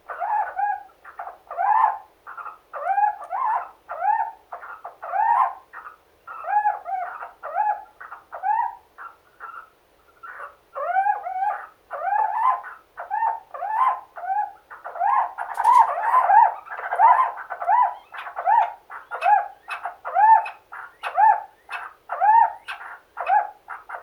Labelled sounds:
Little Owl (Athene noctua)
- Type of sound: song